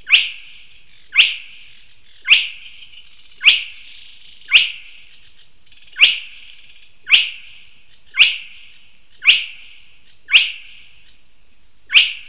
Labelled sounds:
Spotted Crake (Porzana porzana)
- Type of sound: song